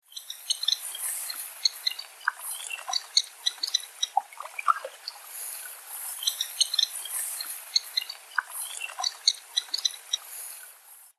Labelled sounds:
Red-necked Phalarope (Phalaropus lobatus)
- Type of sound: call
- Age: adult
- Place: Tioman Island, Pahang, Malaysia
- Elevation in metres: 70
- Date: 2022-10-17 12:00
- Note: recorded during pelagic trip, about 25 of them floating on the sea to feed